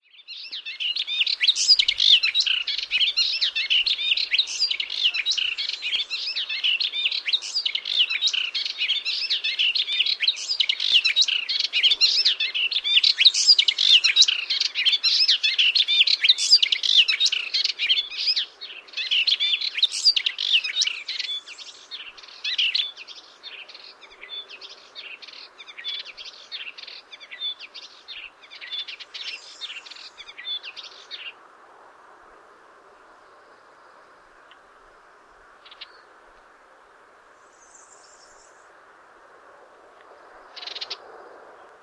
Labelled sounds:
Melodious Warbler (Hippolais polyglotta)
- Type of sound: song
- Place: Lespignan, France
- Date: 2012-05-27